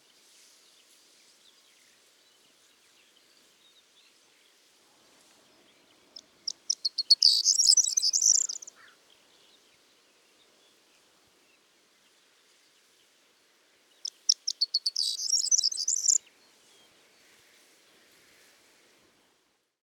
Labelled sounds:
Corn Bunting (Emberiza calandra)
- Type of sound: song